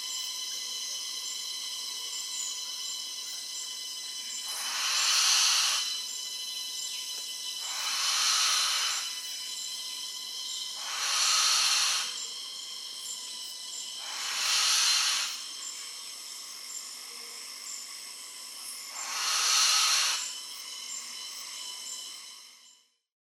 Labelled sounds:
Tan-capped Catbird (Ailuroedus geislerorum)
- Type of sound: song